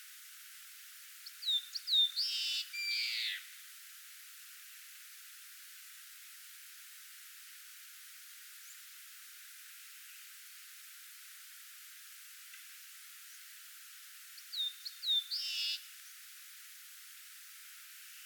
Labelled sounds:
Long-tailed Meadowlark (Leistes loyca)
- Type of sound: song
- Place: Los Gigantes, Cruz del Eje, Córdoba, Argentina
- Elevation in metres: 1700
- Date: 2023-07-26 10:00